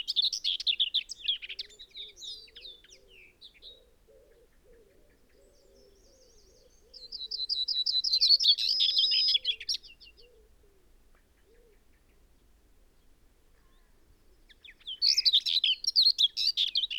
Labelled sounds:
Common Whitethroat (Curruca communis)
- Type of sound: song